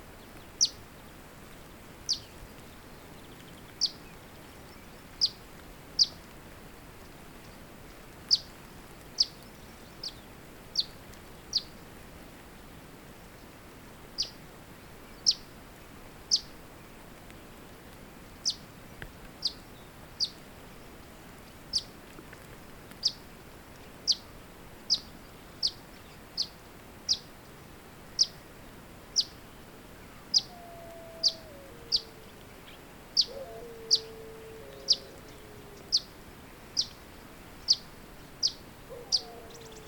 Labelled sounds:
Eastern Bonelli's Warbler (Phylloscopus orientalis)
- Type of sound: call
- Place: Cape Greco, Famagusta, Cyprus
- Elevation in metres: 60
- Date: 2013-03-25 06:02
- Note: calls of a migrant